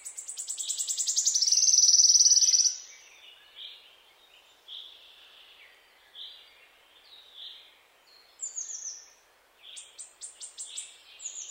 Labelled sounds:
Wood Warbler (Phylloscopus sibilatrix)
- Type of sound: song